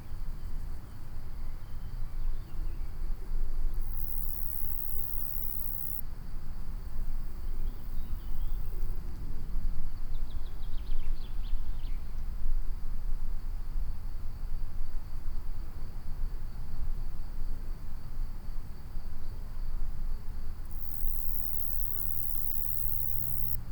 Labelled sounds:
Roesel’s Bush-cricket (Roeseliana roeselii)
- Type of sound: calling song